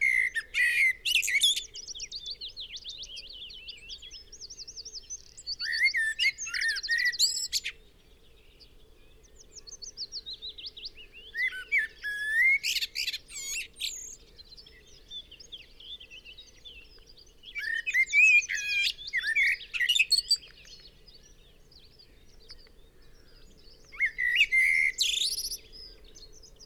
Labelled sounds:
Common Blackbird (Turdus merula)
- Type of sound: song